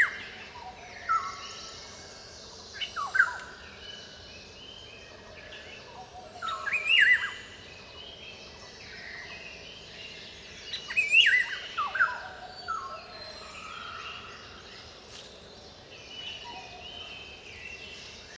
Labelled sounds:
Black-hooded Oriole (Oriolus xanthornus)